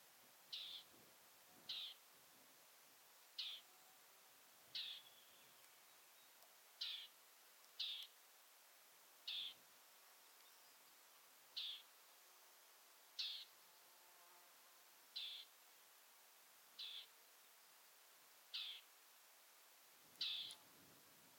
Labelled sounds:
Dartford Warbler (Curruca undata)